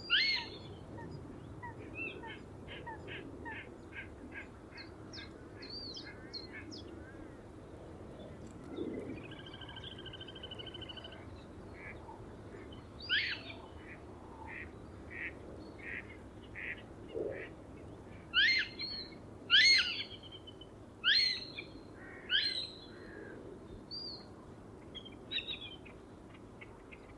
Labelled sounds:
Western Marsh Harrier (Circus aeruginosus)